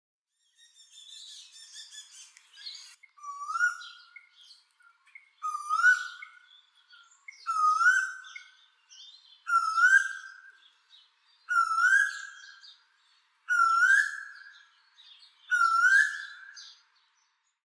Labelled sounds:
Pacific Koel (Eudynamys orientalis)
- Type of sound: dawn song
- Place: Prospect, City of Prospect, South Australia, Australia
- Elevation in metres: 50
- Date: 2021-09-07 06:30